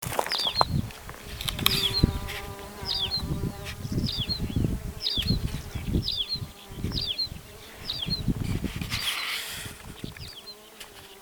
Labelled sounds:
Tawny Pipit (Anthus campestris)
- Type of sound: song
- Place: Zhanakorgan District, Kyzylorda Province, Kazakhstan
- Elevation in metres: 360
- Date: 2014-05-03 07:30